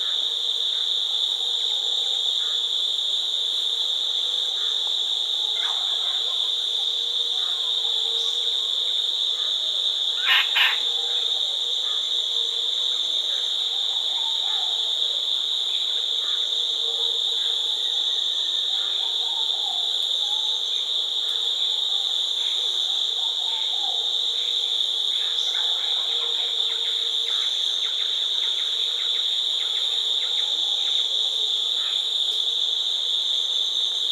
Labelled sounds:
Sulphur-bellied Tyrant-Manakin (Neopelma sulphureiventer)
- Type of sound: song